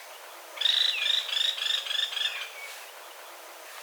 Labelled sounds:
African Grey Woodpecker (Dendropicos goertae)
- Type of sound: call
- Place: Coagri, Quinhámel, Biombo, Guinea-Bissau
- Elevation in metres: 10
- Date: 2019-03-10 09:00